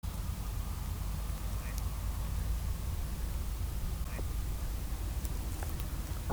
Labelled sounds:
Gadwall (Mareca strepera)
- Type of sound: call
- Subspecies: strepera
- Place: Khromtau District, Aktobe, Kazakhstan
- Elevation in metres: 260
- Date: 2014-04-27 20:00